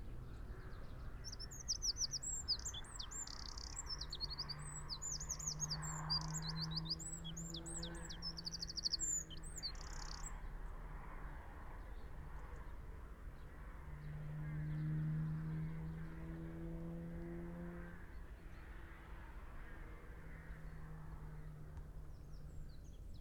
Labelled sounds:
Eurasian Wren (Troglodytes troglodytes)
- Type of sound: song